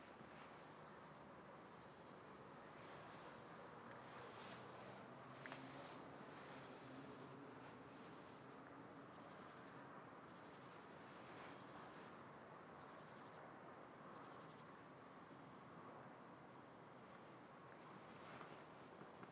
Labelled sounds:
Platycleis intermedia
- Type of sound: calling song
- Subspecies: microniseos
- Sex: male
- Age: adult
- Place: Rhodos, Road E of Hotel Karavos, Archangelos, Greece
- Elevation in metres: 200
- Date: 2007-06-07 22:10